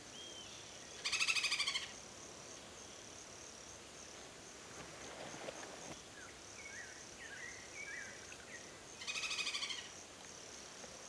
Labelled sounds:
Hook-billed Kite (Chondrohierax uncinatus)
- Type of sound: song
- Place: Foz do rio Sucupira, Porto Franco, Maranhão, Brazil
- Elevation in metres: 140
- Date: 2022-12-06 8:33